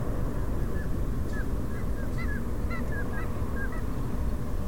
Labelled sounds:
Common Scoter (Melanitta nigra)
- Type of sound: flight call, nocturnal flight call
- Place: Great Britain (near Hunmanby), North Yorkshire, England, United Kingdom
- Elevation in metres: 60
- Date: 2021-04-08 22:58